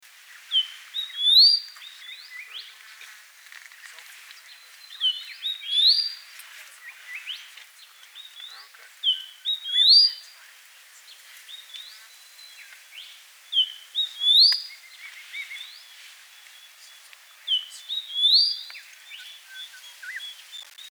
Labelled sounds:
Southern Scrub Robin (Drymodes brunneopygia)
- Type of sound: song
- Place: Little Desert, Hindmarsh Shire, Victoria, Australia
- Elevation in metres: 160
- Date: 2015-10-19 09:46
- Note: Same individual as XC407682